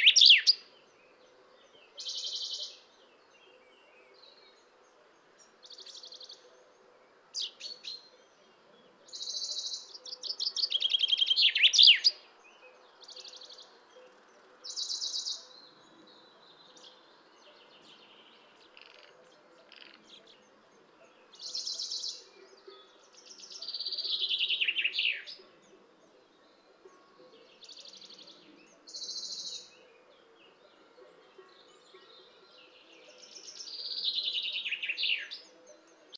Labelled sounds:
Common Chaffinch (Fringilla coelebs)
- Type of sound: song